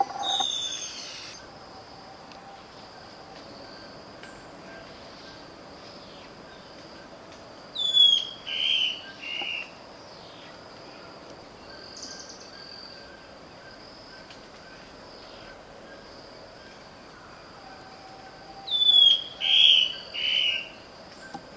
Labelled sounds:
Black-spotted Bare-eye (Phlegopsis nigromaculata)
- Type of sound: song
- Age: adult
- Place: Trilha do rio - Flona de Carajás - Parauapebas, Pará, Brazil
- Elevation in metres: 150
- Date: 2023-09-07 7:35
- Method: in the hand